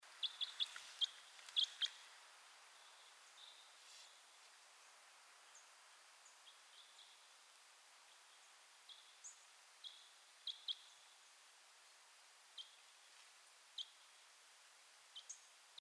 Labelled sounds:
Red Crossbill (Loxia curvirostra)
- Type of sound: flight call
- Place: Crest Trail, Chiricahua Mountains, United States
- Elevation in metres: 2600
- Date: 2012-09-04 08:04
- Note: like Type 6, but note shape a little odd to me (often like this in 2012); 5, 1, 1 flying over, not necessarily the same as prior recording; recording No 2 on this date